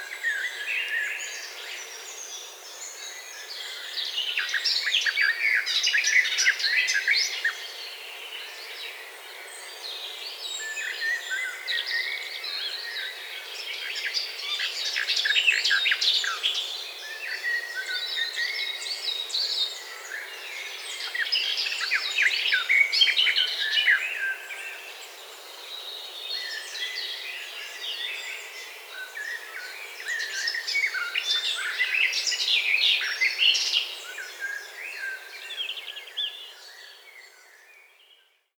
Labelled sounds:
Garden Warbler (Sylvia borin)
- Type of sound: song